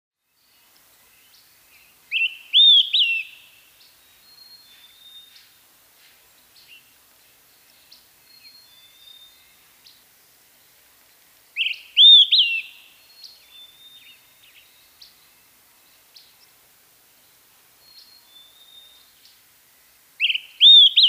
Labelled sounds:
Olive-sided Flycatcher (Contopus cooperi)
- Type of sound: song
- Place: Chapman Saddle Rd, Sierra County, California, United States
- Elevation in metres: 1700
- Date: 2022-05-22 09:30